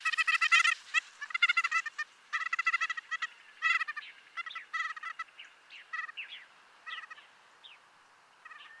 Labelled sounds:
Double-striped Thick-knee (Burhinus bistriatus)
- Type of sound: alarm call
- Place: Bajos de Chila, San Pedro Mixtepec, Oaxaca, Mexico
- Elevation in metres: 10
- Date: 2021-02-16 07:00